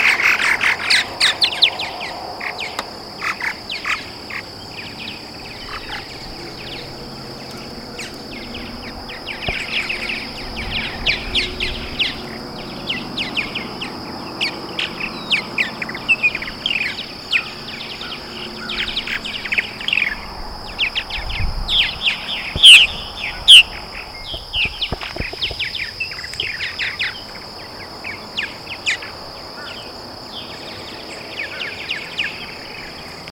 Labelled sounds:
Purple Martin (Progne subis)
- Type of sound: call, song
- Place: Lake Road, St. Tammany Parish, Louisiana, United States
- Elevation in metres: 0
- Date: 2016-05-16 07:30